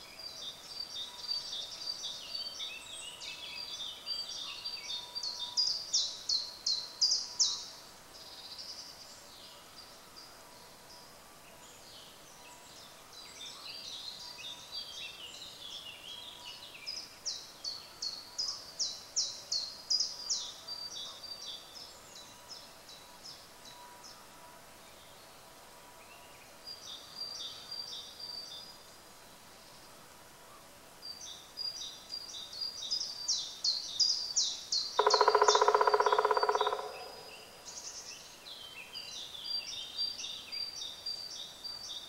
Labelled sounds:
Black Woodpecker (Dryocopus martius)